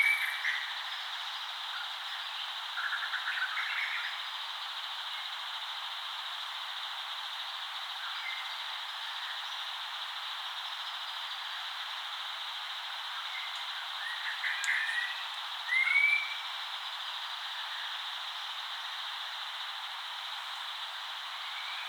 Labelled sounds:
Tanzanian Illadopsis (Illadopsis distans)
- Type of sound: song